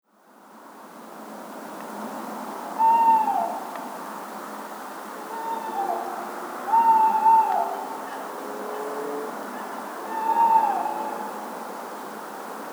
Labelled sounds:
Tawny Owl (Strix aluco)
- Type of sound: call, song
- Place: Naturpark Stromberg-Heuchelberg, Baden-Württemberg, Germany
- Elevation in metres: 380
- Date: 2015-01-18
- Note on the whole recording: Late dusk in mixed forest